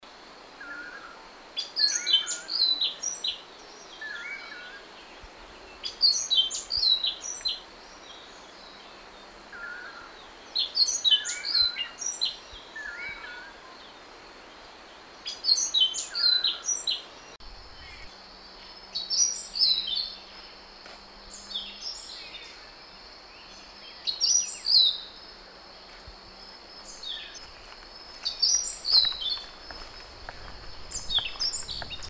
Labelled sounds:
Orange-billed Nightingale-Thrush (Catharus aurantiirostris)
- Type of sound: song
- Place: Cerro Flores Area, Comarca Ngäbe-Buglé, Panama
- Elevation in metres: 1250
- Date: 2011-06-23
- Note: Bird not seen. On Pacific slope, on new road in formerly inaccessible area